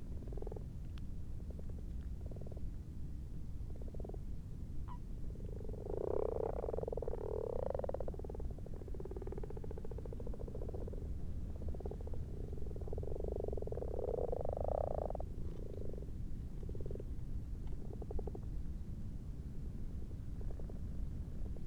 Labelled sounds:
Common Frog (Rana temporaria)
- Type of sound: advertisement call